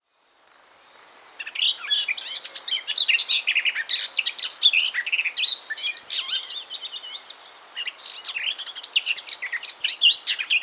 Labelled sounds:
Garden Warbler (Sylvia borin)
- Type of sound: song
- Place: Schiermonnikoog, Schiermonnikoog, Friesland, Netherlands
- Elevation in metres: 0
- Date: 2015-05-04 12:00